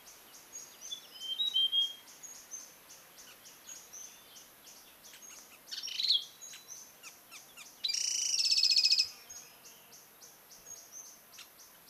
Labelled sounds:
Mountain Tailorbird (Phyllergates cucullatus)
- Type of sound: call, song
- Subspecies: malayanus
- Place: Peninsular Malaysia (near Tanah Rata), Pahang, Malaysia
- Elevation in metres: 1700
- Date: 2023-03-08 08:30